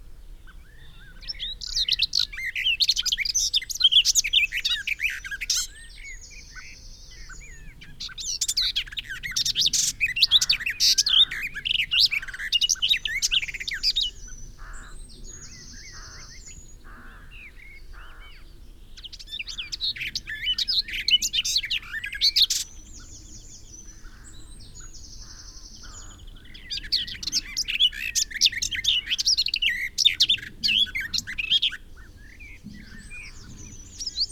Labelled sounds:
Garden Warbler (Sylvia borin)
- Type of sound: song